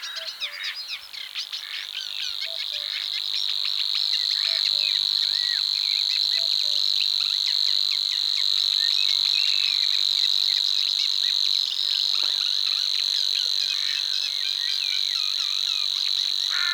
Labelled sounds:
Savi's Warbler (Locustella luscinioides)
- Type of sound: song
- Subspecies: luscinioides
- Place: Neeracherried ZH, Switzerland
- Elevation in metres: 400
- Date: 2013-04-28 09:02